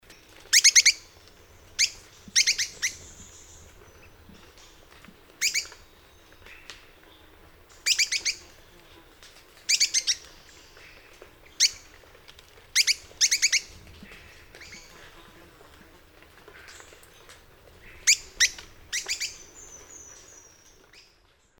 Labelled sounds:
White-throated Spadebill (Platyrinchus mystaceus)
- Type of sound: call
- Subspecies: cancromus
- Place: Parque Estadual Intervales. Barra Grande, Brazil
- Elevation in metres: 800
- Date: 2004-04-06 07:55
- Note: Humid forest edge. Two birds